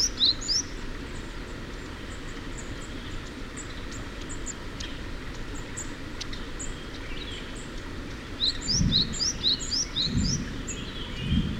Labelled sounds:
Japanese Tit (Parus minor)